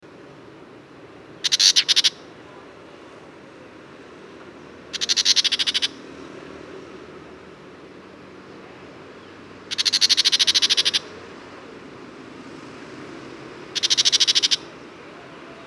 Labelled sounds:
Burmese Shrike (Lanius collurioides)
- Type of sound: alarm call
- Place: Central Da Lạt, Lam Dong, Vietnam
- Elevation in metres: 1500
- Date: 2013-01-06 15:29
- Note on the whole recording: Recorded from the balcony of our hotel with Black-headed Sibia alarm in background